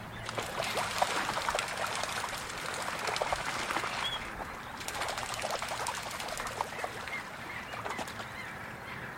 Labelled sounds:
Hawaiian Coot (Fulica alai)
- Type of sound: wing splashes
- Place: Kailua, Honolulu County, Hawaii, United States
- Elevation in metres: 0
- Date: 2014-12-21 07:30
- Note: coot chasing another coot. No vocals, only wing splashes